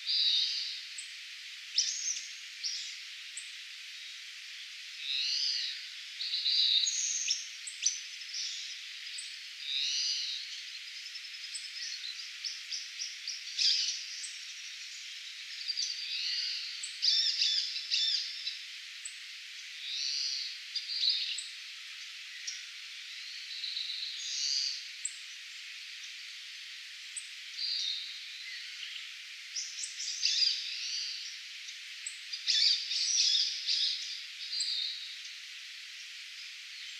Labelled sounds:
Sulphur-bellied Flycatcher (Myiodynastes luteiventris)
- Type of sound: call